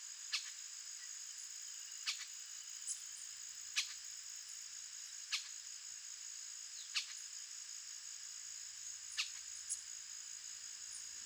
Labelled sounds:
Velasquez's Woodpecker (Melanerpes santacruzi)
- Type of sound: call